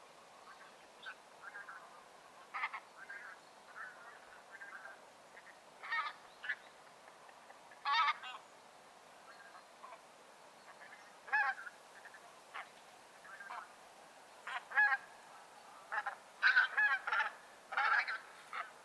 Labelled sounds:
Tundra Bean Goose (Anser serrirostris)
- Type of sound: flight call
- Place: Otmuchow, Silesia, Poland
- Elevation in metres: 200
- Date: 2019-10-25 17:20
- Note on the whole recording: lake